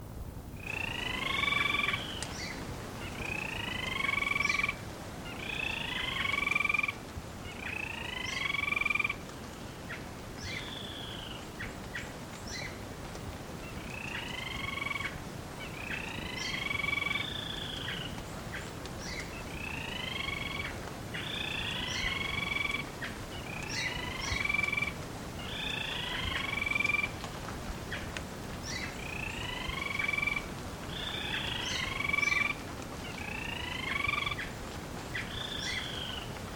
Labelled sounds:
Pale-bellied Tapaculo (Scytalopus griseicollis)
- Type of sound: trills
- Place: Rio Oirá, frontera con Colombia, Apure, Venezuela
- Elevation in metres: 2350
- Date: 1986-01-02